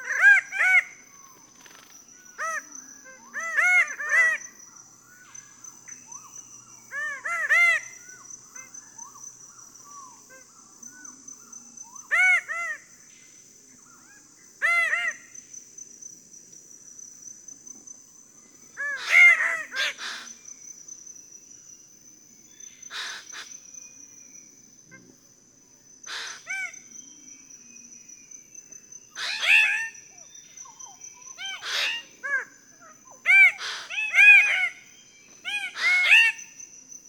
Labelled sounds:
Red Bird-of-paradise (Paradisaea rubra)
- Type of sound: song